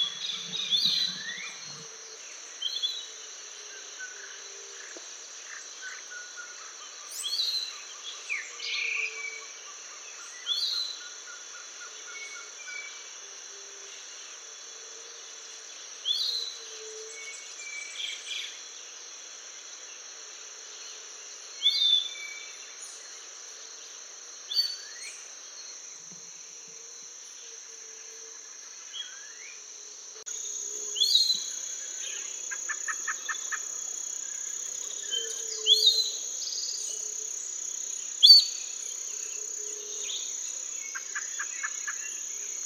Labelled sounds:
Piratic Flycatcher (Legatus leucophaius)
- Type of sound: song